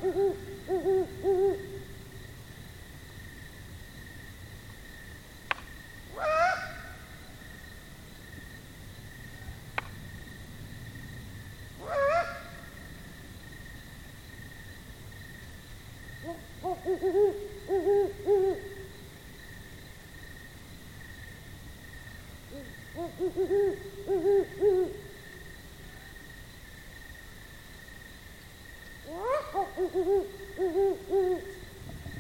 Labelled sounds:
Great Horned Owl (Bubo virginianus)
- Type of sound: call